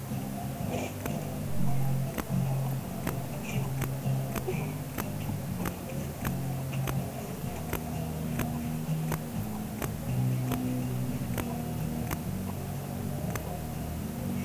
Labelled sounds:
Poecilimon inflatus
- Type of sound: calling song
- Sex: male
- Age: adult
- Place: Antalya, Xanthos (ca. 130 km sw Antalya) (29° 17' E, 36° 23' N), coll. K.-G. Heller, location: loc_HEL00012, Turkey
- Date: 2000-06-05 21:00
- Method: studio recording
- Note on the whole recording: original filename: POIN0002.wav, P. birandi im Hintergrund, 1 kHz Hochpass